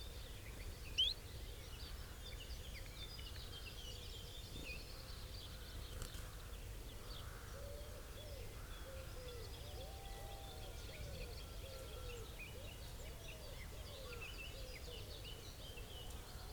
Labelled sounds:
Common Chiffchaff (Phylloscopus collybita)
- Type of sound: call
- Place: Ryedale District (near Helperthorpe), North Yorkshire, England, United Kingdom
- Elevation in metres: 80
- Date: 2016-06-06 04:38
- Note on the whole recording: Chiffchaff calls ... not filtered ... lavalier mics on garden canes T bar ... bird approaching nest ... background noise